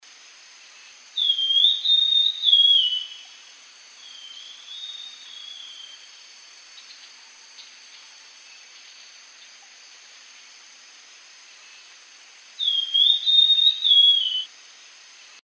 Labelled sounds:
Grey-headed Babbler (Stachyris poliocephala)
- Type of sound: song
- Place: Borneo Rainforest Lodge, Danum Valley, Sabah, Borneo, Malaysia
- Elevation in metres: 150
- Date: 2008-06-21